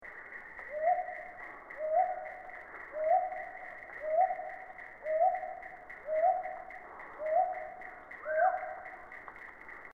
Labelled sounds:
Brown Hawk-Owl (Ninox scutulata)
- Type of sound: call
- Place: Cuc Phuong National Park, Nho Quan District, Ninh Binh province, Vietnam
- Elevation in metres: 300
- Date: 2019-06-12 21:40
- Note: Recorded using Song Meter 4 bioacoustic recorder